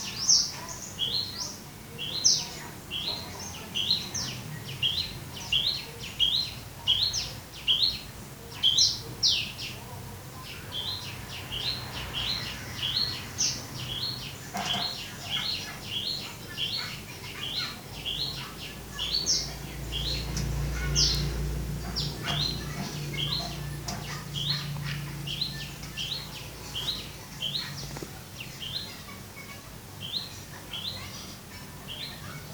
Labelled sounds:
Common Tailorbird (Orthotomus sutorius)
- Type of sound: call